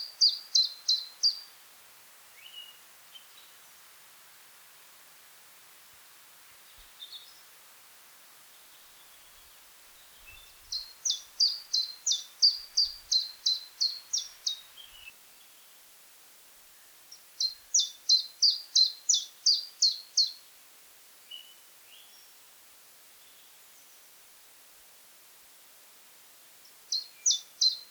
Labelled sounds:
Common Chiffchaff (Phylloscopus collybita)
- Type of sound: call